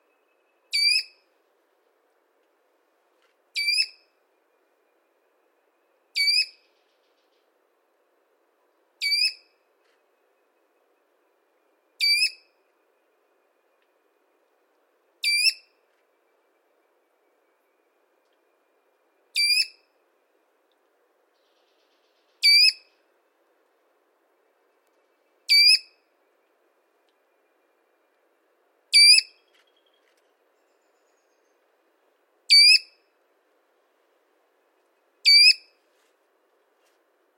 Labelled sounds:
Santa Marta Antpitta (Grallaria bangsi)
- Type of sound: call
- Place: Ciénaga, Magdalena, Colombia
- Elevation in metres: 2600
- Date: 2016-12-17 07:00